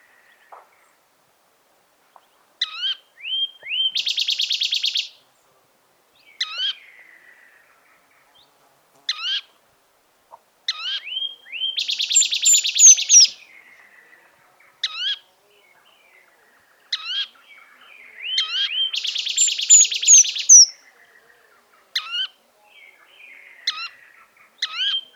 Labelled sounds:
Cinnamon Bracken Warbler (Bradypterus cinnamomeus)